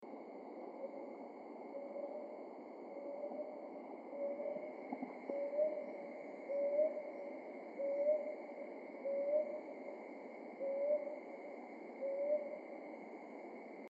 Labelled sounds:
Brown Hawk-Owl (Ninox scutulata)
- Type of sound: song
- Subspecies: hirsuta
- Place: Thattekad--The Hornbill Camp, Ernakulam County, Kerala, India
- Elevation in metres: 40
- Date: 2016-02-02 02:44